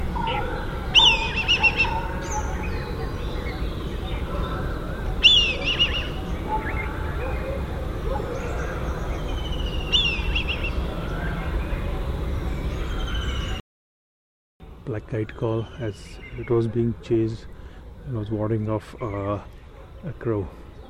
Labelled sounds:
Black Kite (Milvus migrans)
- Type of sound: flight call
- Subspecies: govinda
- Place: Dehradun, Dehradun, Uttarakhand, India
- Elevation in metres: 600
- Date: 2019-04-13 06:18